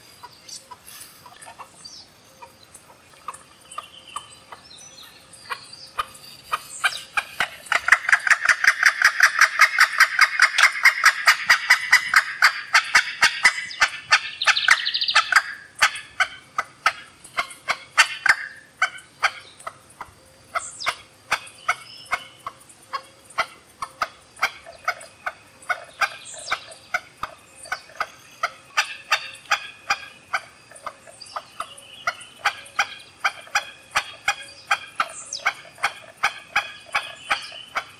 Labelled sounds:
Grey-cowled Wood Rail (Aramides cajaneus)
- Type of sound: alarm call
- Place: Goiânia Goiás, Haras Porto Novo., Brazil
- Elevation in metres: 850
- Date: 2020-03-10 8:21